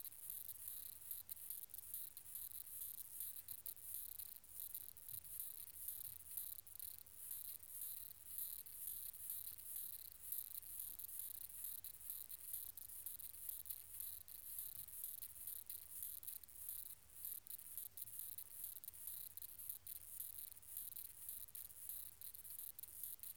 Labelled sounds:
Stripe-winged Grasshopper (Stenobothrus lineatus)
- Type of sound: courtship song